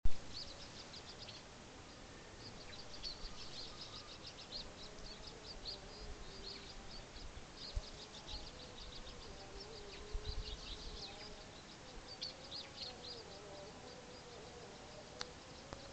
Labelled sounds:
Ankober Serin (Crithagra ankoberensis)
- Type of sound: call
- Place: Lemi area, North Shewa, Amhara, Ethiopia
- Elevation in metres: 2500
- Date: 2013-02-03 08:30
- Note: Group of 3 birds in a slope, drinking water